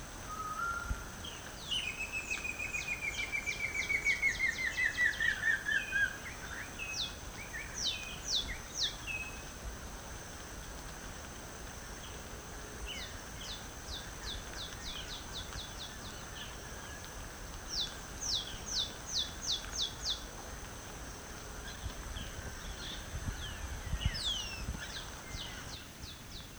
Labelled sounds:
Ivory-billed Woodcreeper (Xiphorhynchus flavigaster)
- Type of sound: call, song
- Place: Rancho Cielito, Tamaulipas, Mexico
- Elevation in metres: 140
- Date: 1991-08-05
- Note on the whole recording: Natural calls and song (at about 26 sec) of single individual